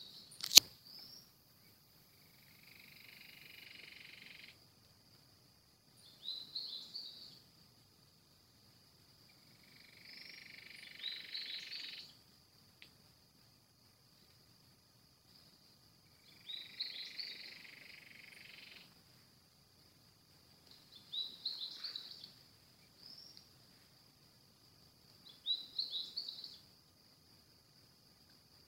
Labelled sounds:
Cherrie's Antwren (Myrmotherula cherriei)
- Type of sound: song